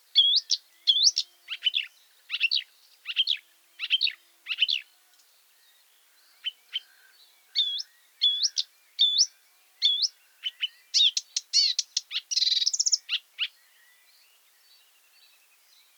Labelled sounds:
Marsh Warbler (Acrocephalus palustris)
- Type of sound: song